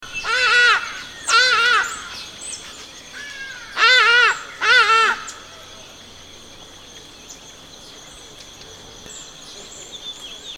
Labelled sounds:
Hadada Ibis (Bostrychia hagedash)
- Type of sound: flight call
- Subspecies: brevirostris
- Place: Mvuu, Liwonde, Malawi
- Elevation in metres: 480
- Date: 2015-12-07 06:33